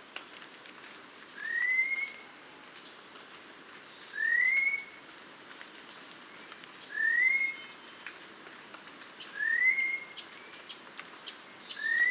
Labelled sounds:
Ruddy-capped Nightingale-Thrush (Catharus frantzii)
- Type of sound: call